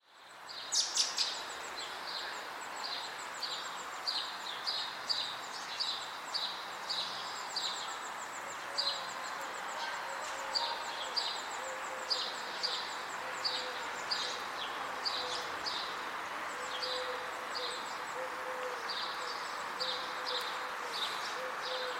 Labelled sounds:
Common Blackbird (Turdus merula)
- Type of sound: alarm call
- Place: Praça das Fontainhas, São Vicente (near Braga), Braga, Braga, Portugal
- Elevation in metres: 190
- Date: 2023-06-30 11:28